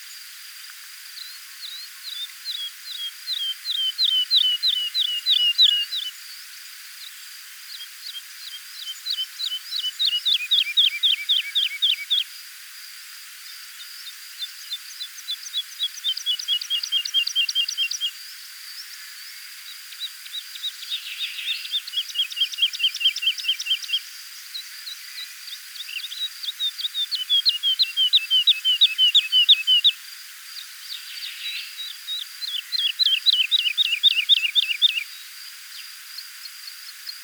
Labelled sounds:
Woodlark (Lullula arborea)
- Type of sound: song